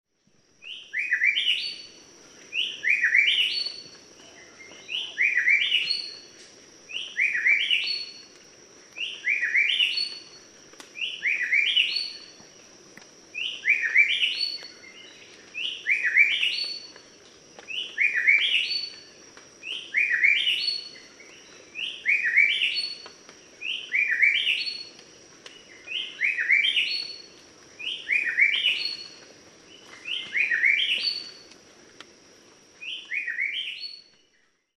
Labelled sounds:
Fiji Whistler (Pachycephala vitiensis)
- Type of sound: song
- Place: Vidawa Rainforest Hike, Vidawa, Taveuni, Fiji
- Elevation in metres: 600
- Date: 2012-06-18 09:47